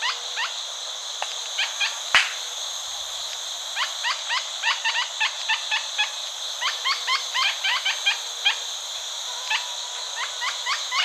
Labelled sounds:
Sulphur-bellied Tyrant-Manakin (Neopelma sulphureiventer)
- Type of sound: song